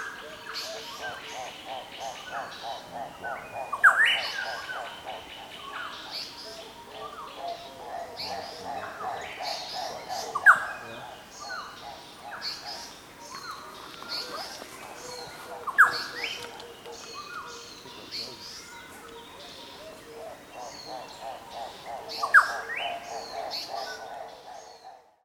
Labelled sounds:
Green-headed Oriole (Oriolus chlorocephalus)
- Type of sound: song